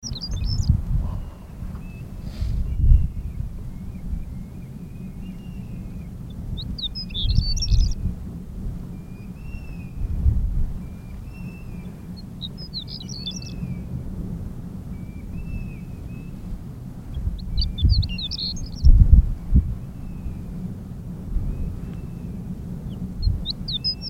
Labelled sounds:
Horned Lark (Eremophila alpestris)
- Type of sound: song
- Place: Geatnjajavri, Finnmark, Varanger penisula, Norway
- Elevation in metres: 280
- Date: 2010-06-14 14:30